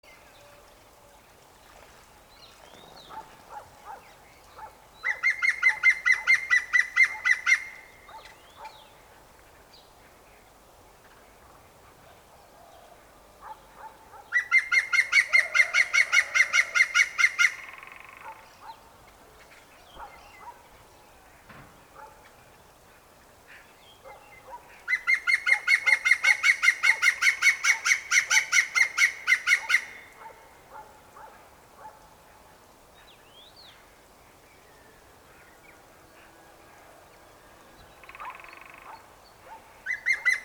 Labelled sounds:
European Green Woodpecker (Picus viridis)
- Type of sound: song
- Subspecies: karelini
- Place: Lerik, Ardabil Province, Azerbaijan
- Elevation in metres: 2200
- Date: 2019-04-08 06:00